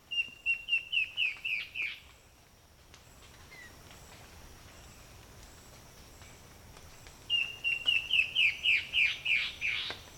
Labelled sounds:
Guianan Warbling Antbird (Hypocnemis cantator)